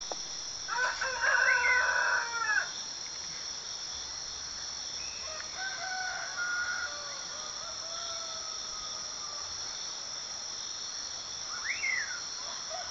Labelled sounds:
Pauraque (Nyctidromus albicollis)
- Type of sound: song
- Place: La Soledad Tunnel, 20 km NW Barinitas, Barinas, Venezuela
- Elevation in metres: 1700
- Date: 2011-03-01